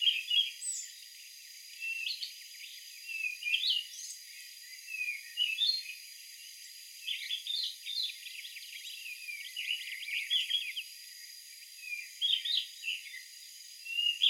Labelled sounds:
Cape Robin-Chat (Cossypha caffra)
- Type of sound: call